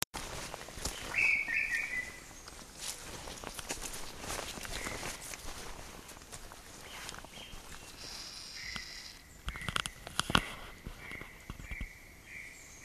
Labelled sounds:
Brown Tinamou (Crypturellus obsoletus)
- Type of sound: song
- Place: Urpuma, Sandillani, PNN Cotapata, La Paz, Bolivia
- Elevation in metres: 1950